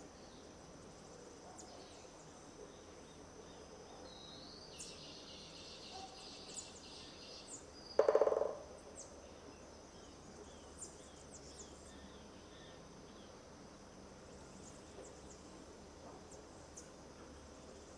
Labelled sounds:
Guayaquil Woodpecker (Campephilus gayaquilensis)